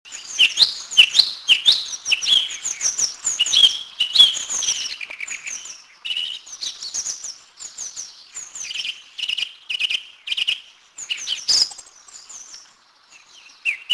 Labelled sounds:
Song Thrush (Turdus philomelos)
- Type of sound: song
- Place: East Riddlesden Hall, Keighley, West Yorkshire, UK, United Kingdom
- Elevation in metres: 105
- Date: 2007-04-20
- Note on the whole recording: over 3 minutes of song recorded